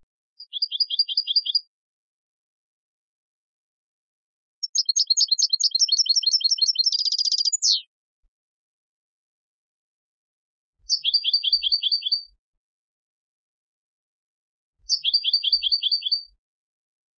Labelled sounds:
European Goldfinch (Carduelis carduelis)
- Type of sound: song